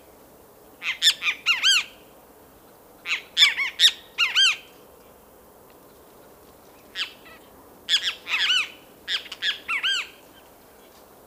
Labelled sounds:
Great Kiskadee (Pitangus sulphuratus)
- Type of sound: call